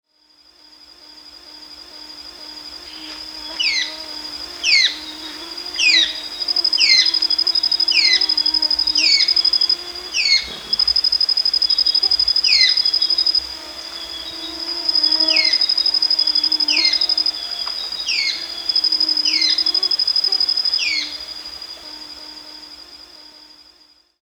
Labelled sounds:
Stripe-breasted Spinetail (Synallaxis cinnamomea)
- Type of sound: call
- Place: Cerro Humo, Paria Peninsula, Sucre, Venezuela
- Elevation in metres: 1500